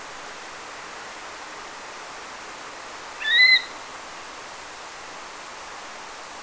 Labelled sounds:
Little Grebe (Tachybaptus ruficollis)
- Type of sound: nocturnal flight call
- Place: La Roche-sur-Yon, Vendée, Pays de la Loire, France
- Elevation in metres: 60
- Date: 2021-03-29 22:44
- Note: SM4 ; Editing: Noise Reduction Pre-Amp: 26 dB; Gain: 16dB ; High Pass filter: 1 kHz